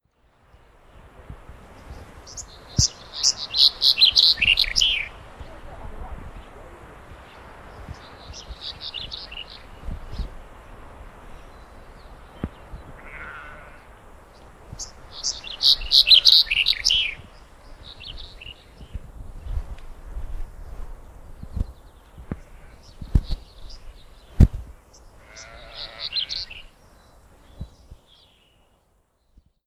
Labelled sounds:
Red-headed Bunting (Emberiza bruniceps)
- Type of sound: song
- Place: Aman Kutan, Kashkadarya Province, Uzbekistan
- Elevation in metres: 1600
- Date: 2015-05-25 09:00